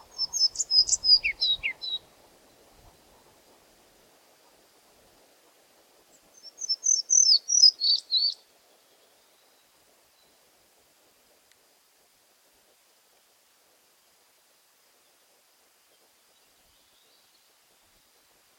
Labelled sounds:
Semicollared Flycatcher (Ficedula semitorquata)
- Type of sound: song